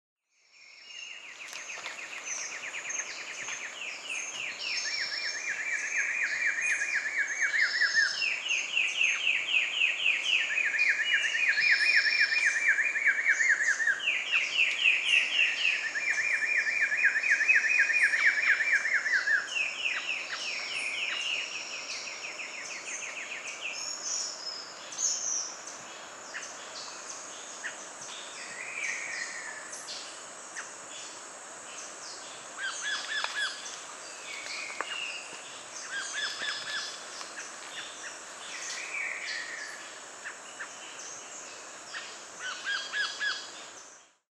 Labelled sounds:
Carmiol's Tanager (Chlorothraupis carmioli)
- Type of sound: call, song
- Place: Ibe Igar trail, Nusagandi, Panama
- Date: 2015-02-22 7:00